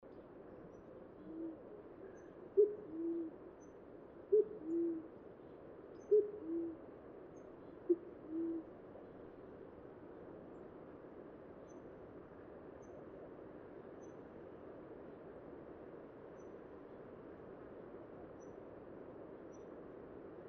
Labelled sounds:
Band-tailed Pigeon (Patagioenas fasciata)
- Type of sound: call, song
- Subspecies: fasciata
- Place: Portal, Arizona, United States
- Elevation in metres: 1400
- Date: 2015-05-26 12:47
- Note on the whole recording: multiple birds present in the top of a tall, dead Arizona Cypress; loud wind; song and interaction calls; much filtering of wind etc